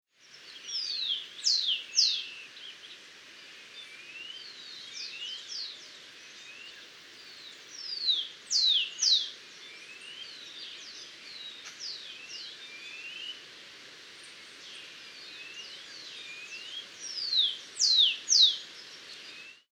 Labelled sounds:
Rufous-collared Sparrow (Zonotrichia capensis)
- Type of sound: song
- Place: area around Kiri lodge near Tapantí NP, Cartago, Costa Rica
- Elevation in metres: 1200
- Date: 2010-03-16 11:20